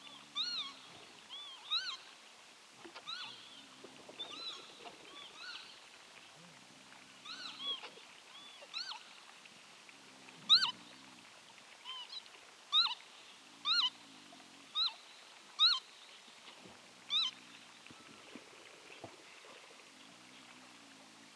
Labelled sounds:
Northern Lapwing (Vanellus vanellus)
- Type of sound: nocturnal flight call
- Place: Durgun, Khovd, Mongolia
- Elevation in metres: 1200
- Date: 2022-09-05 06:00